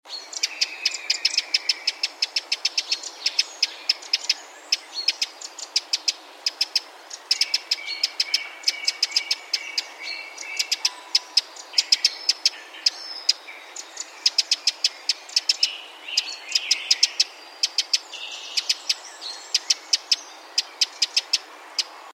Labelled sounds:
Eurasian Wren (Troglodytes troglodytes)
- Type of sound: alarm call
- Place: Northaw, Herts, United Kingdom
- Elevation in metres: 50
- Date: 2010-04-02